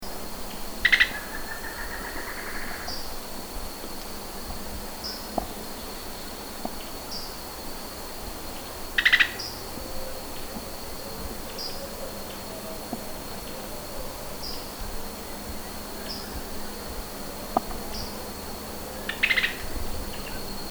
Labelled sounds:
Rusty-fronted Tody-Flycatcher (Poecilotriccus latirostris)
- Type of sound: song
- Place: Três Lagoas, Três Lagoas, Mato Grosso do Sul, Brazil
- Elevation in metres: 320
- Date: 2012-06-29 07:00